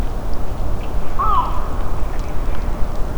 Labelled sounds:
Eurasian Bittern (Botaurus stellaris)
- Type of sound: nocturnal flight call
- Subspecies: stellaris
- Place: Arrondissement de Tulle (near Tulle), Corrèze, Nouvelle-Aquitaine, France
- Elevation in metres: 320
- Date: 0204-03-11 04:01
- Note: Bonjour, Je pense à un butor étoilé, qu'en pensez vous ? Merci d'avance Pierre